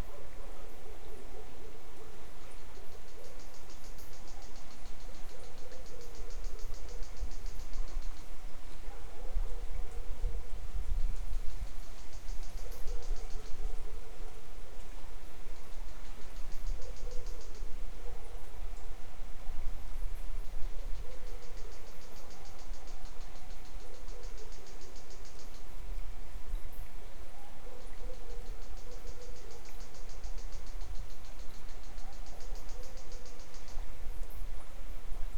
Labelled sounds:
Wren-like Rushbird (Phleocryptes melanops)